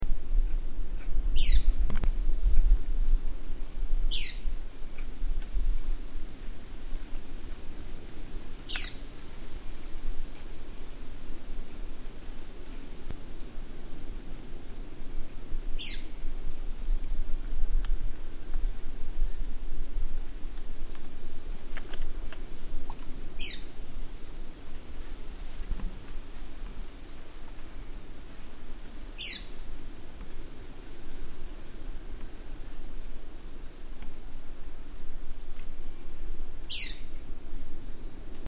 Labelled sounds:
White-collared Manakin (Manacus candei)
- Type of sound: call
- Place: Finca 79, Bocas del Toro Province, Panama
- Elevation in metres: 100
- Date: 2010-10-27 11:30